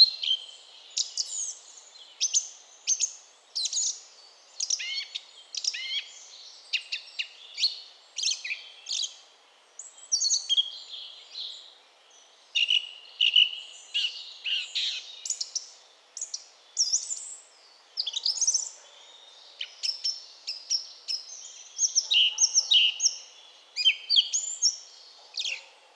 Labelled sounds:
Song Thrush (Turdus philomelos)
- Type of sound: song